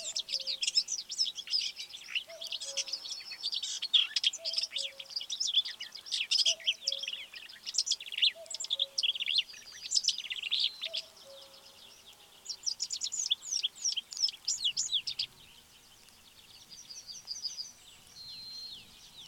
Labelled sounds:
Red-backed Shrike (Lanius collurio)